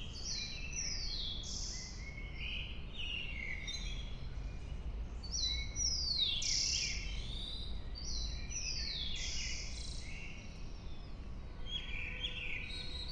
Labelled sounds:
Great Thrush (Turdus fuscater)
- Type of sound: song